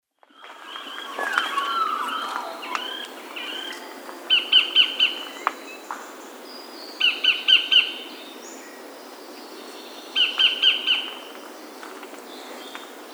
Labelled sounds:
Sacred Kingfisher (Todiramphus sanctus)
- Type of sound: call, song
- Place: Waipapa Ecological Area, Pureora Forest, North Island, New Zealand
- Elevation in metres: 300
- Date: 2016-11-22 08:30